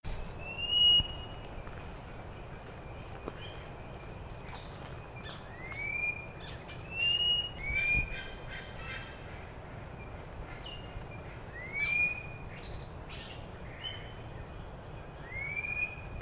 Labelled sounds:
Blackcap Illadopsis (Illadopsis cleaveri)
- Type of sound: song
- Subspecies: johnsoni
- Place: Tiwai Island Wildlife Sanctuary, Sierra Leone
- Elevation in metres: 130
- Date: 2022-12-06 08:30